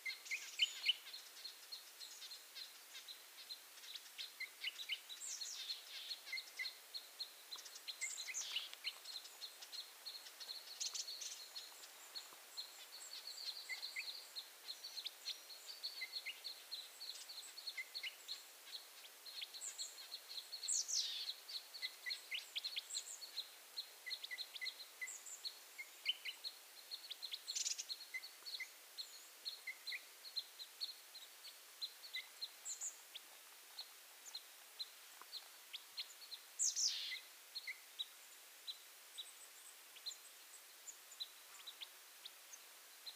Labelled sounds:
Red Crossbill (Loxia curvirostra)